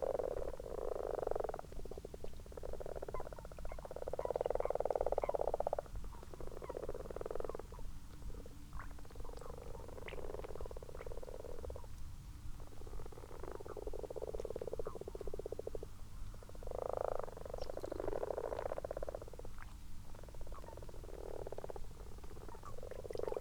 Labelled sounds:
Common Frog (Rana temporaria)
- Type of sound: advertisement call